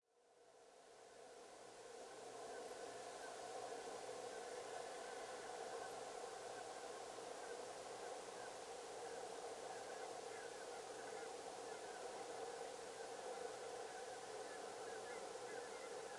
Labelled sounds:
Common Scoter (Melanitta nigra)
- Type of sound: nocturnal flight call
- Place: Landsort, Nynäshamn Municipality, Stockholms län, Sweden
- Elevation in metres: 10
- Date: 2021-04-21 01:00